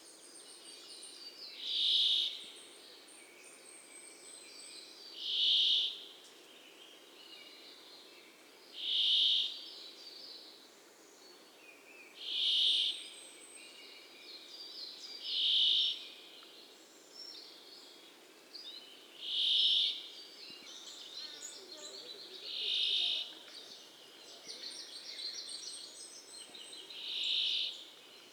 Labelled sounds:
Brambling (Fringilla montifringilla)